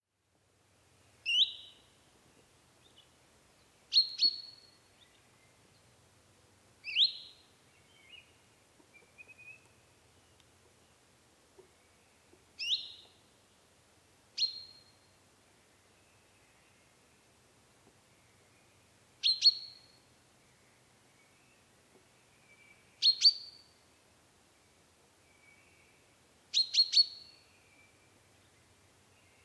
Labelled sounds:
Common Chaffinch (Fringilla coelebs)
- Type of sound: aberrant, call
- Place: Kolgu, Kuusalu Parish, Harju maakond, Estonia
- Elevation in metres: 100
- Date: 2021-04-13 17:00
- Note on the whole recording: Chiffchaff-call imitation. HPF NR